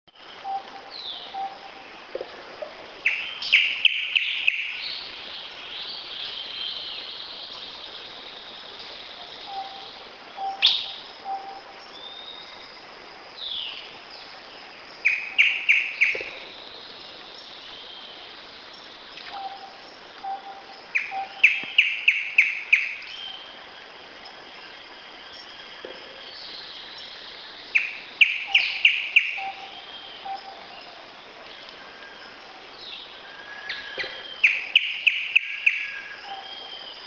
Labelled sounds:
Band-tailed Hornero (Furnarius figulus)
- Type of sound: song
- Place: Rio Novo, ESEC Terra do Meio, Altamira/PA., Brazil
- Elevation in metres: 157
- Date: 2008-03-27 08:15
- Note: Secundary forest